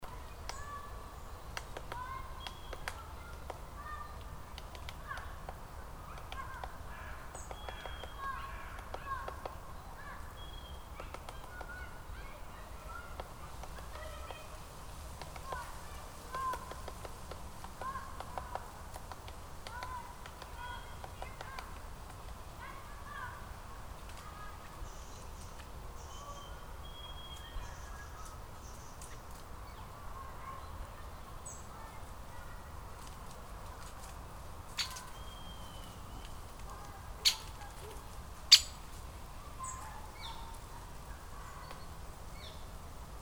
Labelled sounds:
Great Spotted Woodpecker (Dendrocopos major)
- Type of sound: call
- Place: Bosjes van Poot, Den Haag, Zuid-Holland, Netherlands
- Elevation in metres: 10
- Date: 2008-11-02 12:00
- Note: Scores for the calls near the end